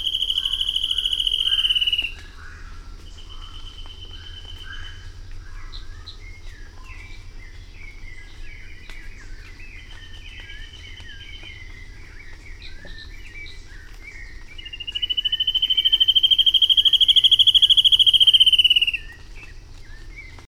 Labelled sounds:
Spot-backed Antshrike (Hypoedaleus guttatus)
- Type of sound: song